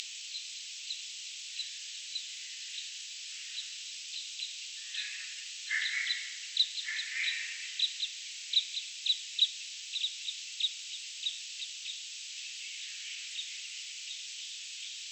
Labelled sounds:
Red Crossbill (Loxia curvirostra)
- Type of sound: flight call
- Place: Augsburg, Haunstetten-Ost, Siebentischwald, Germany
- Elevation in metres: 500
- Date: 2015-12-29 15:00